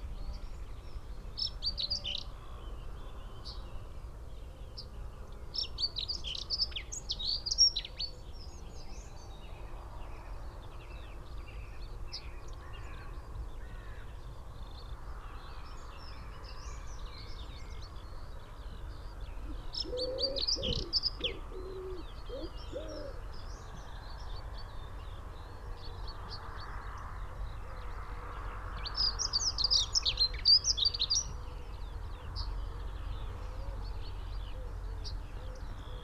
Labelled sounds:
Dunnock (Prunella modularis)
- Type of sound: song